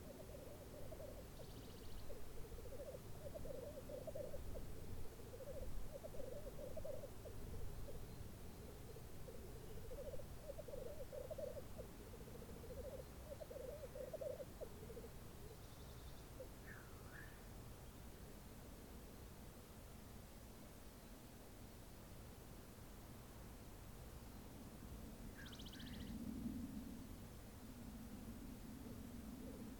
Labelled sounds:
Black Grouse (Lyrurus tetrix)
- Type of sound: song